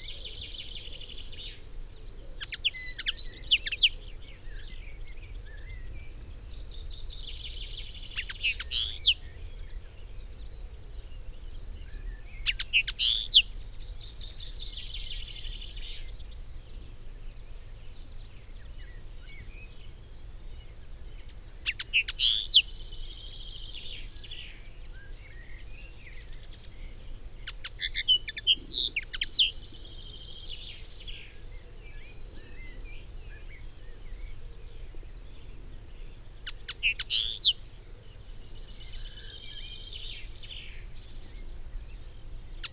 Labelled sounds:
Common Linnet (Linaria cannabina)
- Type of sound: song